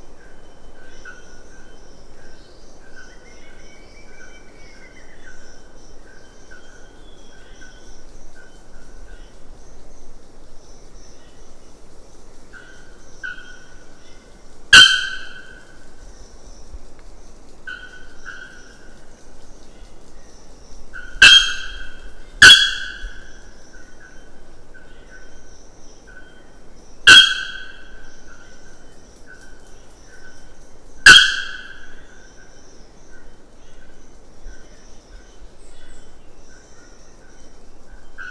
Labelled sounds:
Bare-throated Bellbird (Procnias nudicollis)
- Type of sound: song